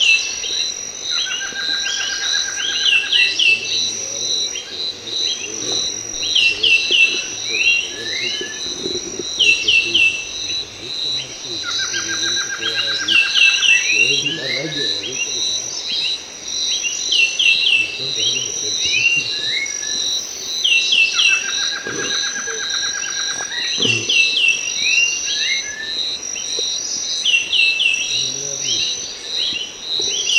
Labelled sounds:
White-breasted Wood Wren (Henicorhina leucosticta)
- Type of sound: call